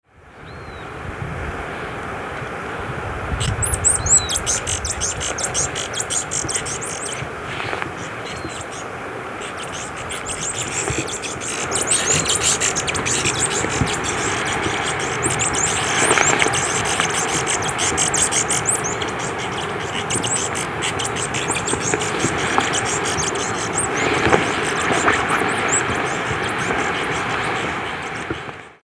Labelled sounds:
Violet-throated Metaltail (Metallura baroni)
- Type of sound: call, chase calls
- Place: Azuay: Cajas Plateau, Ecuador
- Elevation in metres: 3900
- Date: 1997-05-21 06:45